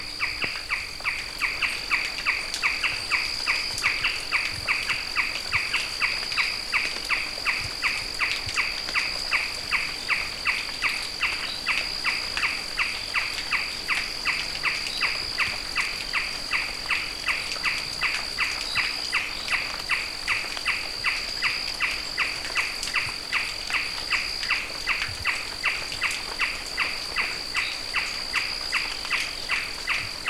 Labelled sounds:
Long-tailed Tapaculo (Scytalopus micropterus)
- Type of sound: song
- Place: San Isidro lodge, Napo, Ecuador
- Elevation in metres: 1800
- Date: 2006-02-13 18:00
- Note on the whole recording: ID certainty 100%. (Archiv. tape 191 side B track 24 seq. A)